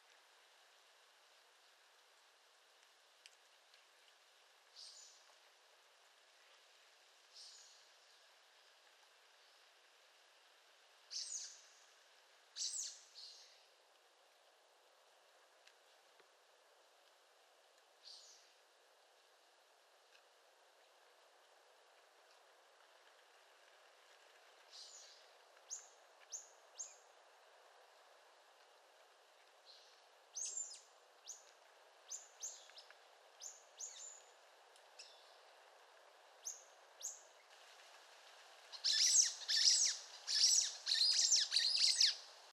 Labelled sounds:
Sulphur-bellied Flycatcher (Myiodynastes luteiventris)
- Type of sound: call